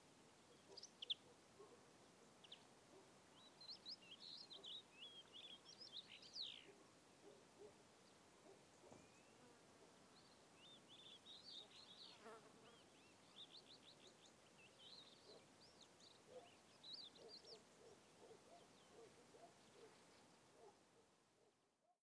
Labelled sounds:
Thekla's Lark (Galerida theklae)